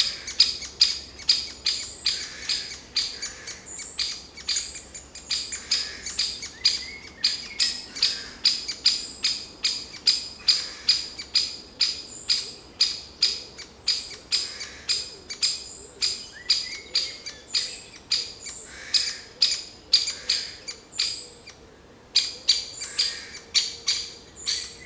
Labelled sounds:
Great Spotted Woodpecker (Dendrocopos major)